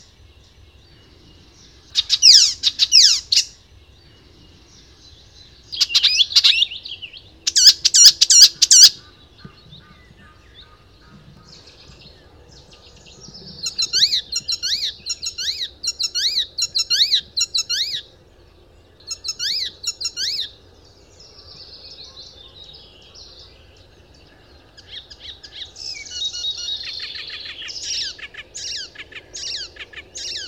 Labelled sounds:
Icterine Warbler (Hippolais icterina)
- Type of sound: song
- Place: Lexmond, Vijfheerenlanden, Utrecht, Netherlands
- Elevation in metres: 0
- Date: 2021-05-15 07:10